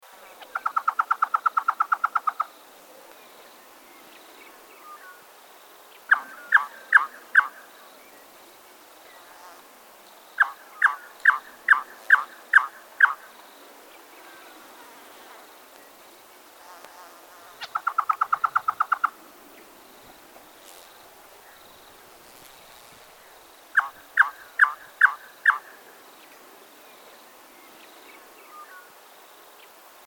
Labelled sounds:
White-eared Honeyeater (Nesoptilotis leucotis)
- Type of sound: song
- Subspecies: leucotis
- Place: Heathcote area, Greater Bendigo City, Victoria, Australia
- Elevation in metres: 300
- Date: 2015-10-15 18:59